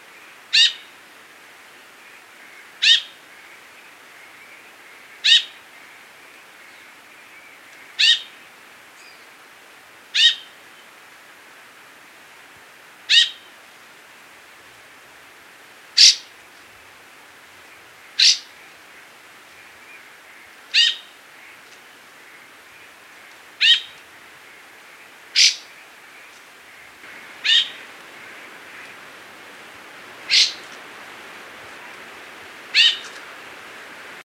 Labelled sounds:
Austral Thrush (Turdus falcklandii)
- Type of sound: call